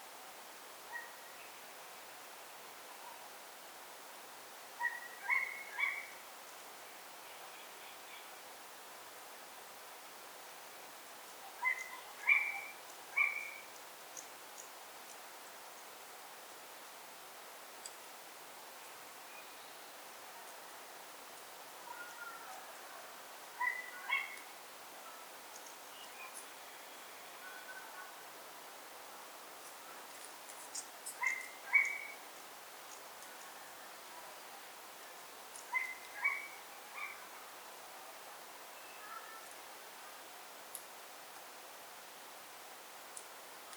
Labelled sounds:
Tawny Owl (Strix aluco)